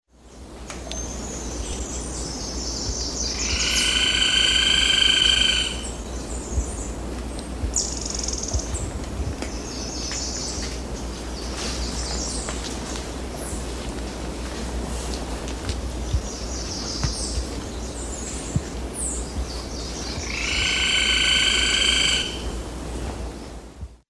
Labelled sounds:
Golden-olive Woodpecker (Colaptes rubiginosus)
- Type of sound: call
- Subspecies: buenavistae
- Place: Napo: 'Cabañas San Isidro', 1-2 km SW Cosanga, Ecuador
- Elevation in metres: 1900